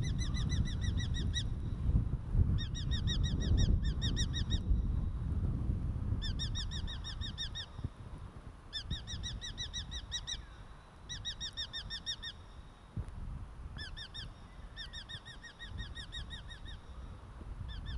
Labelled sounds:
Eurasian Hobby (Falco subbuteo)
- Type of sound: flight call